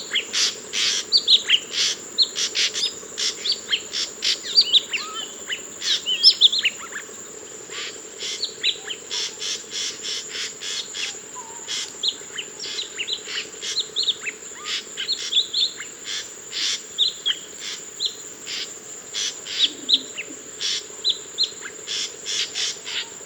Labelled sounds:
Ashy Drongo (Dicrurus leucophaeus)
- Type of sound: call